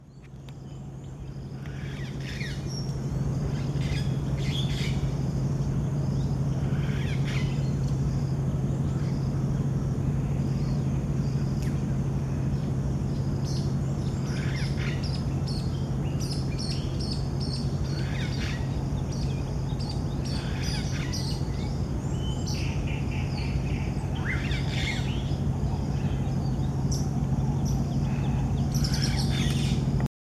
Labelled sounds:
Long-tailed Glossy Starling (Lamprotornis caudatus)
- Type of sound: song
- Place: Forêt de Bängr-Weoogo, Ouagadougou, Burkina Faso
- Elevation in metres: 300
- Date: 2018-11-07 08:30